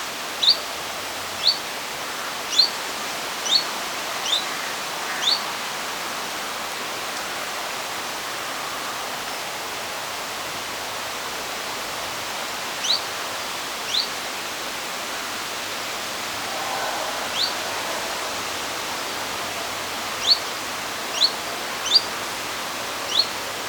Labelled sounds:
Common Chiffchaff (Phylloscopus collybita)
- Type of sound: call
- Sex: male
- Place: Broadland District (near Haveringland), Norfolk, England, United Kingdom
- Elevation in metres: 40
- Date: 2022-10-01 09:00
- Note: High pass filter used. More recordings of this bird at same time and location uploaded